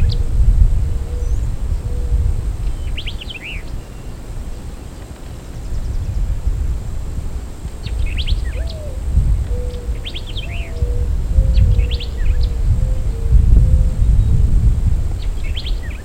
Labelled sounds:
White-eyed Vireo (Vireo griseus)
- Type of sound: song